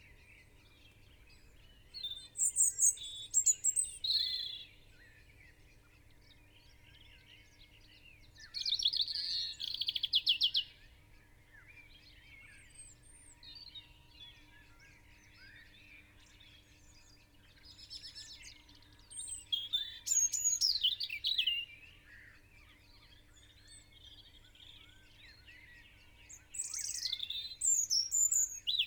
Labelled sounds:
European Robin (Erithacus rubecula)
- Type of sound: song